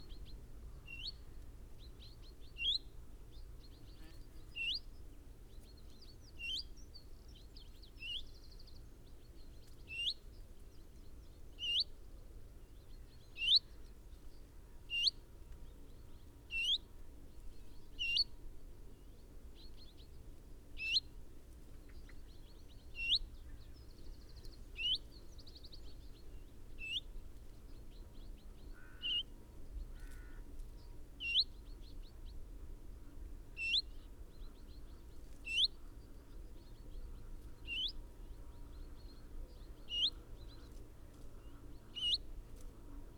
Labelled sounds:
Willow Warbler (Phylloscopus trochilus)
- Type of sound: call
- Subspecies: trochilus
- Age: adult
- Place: Ryedale District, (near Weaverthorpe), North Yorkshire, England, United Kingdom
- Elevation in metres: 90
- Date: 2020-08-03 07:44
- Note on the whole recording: Willow warbler call ... dpa 4060s in parabolic to Zoom H5 ... not edited ... background noise